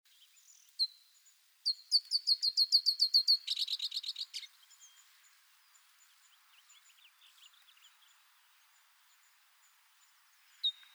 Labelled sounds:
Abert's Towhee (Melozone aberti)
- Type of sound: song
- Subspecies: aberti
- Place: San Pedro River National Conservation Area (San Pedro House), Cochise County, Arizona, United States
- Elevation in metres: 1200
- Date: 2011-08-20 08:46
- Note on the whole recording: [previously used subspecies 'vorhiesi' used by Phillips et al. not used by IOC]